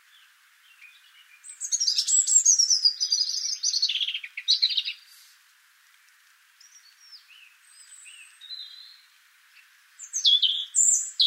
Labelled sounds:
European Robin (Erithacus rubecula)
- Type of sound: song